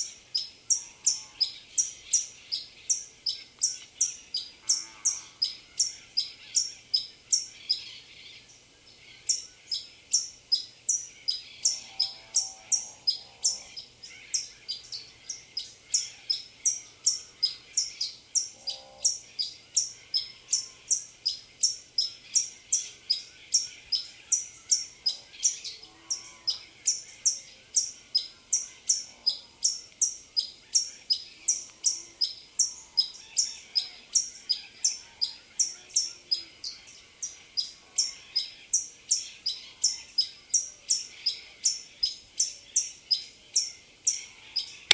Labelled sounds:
White-vented Violetear (Colibri serrirostris)
- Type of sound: song